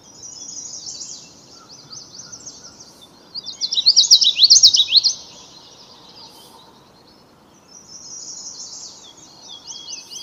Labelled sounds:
Common Yellowthroat (Geothlypis trichas)
- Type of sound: song